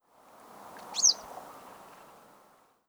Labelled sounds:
Western Yellow Wagtail (Motacilla flava)
- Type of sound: call
- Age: juvenile
- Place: Alvão (near Lixa do Alvão), Vila Pouca de Aguiar, Vila Real, Portugal
- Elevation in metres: 900
- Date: 2023-08-29 8:00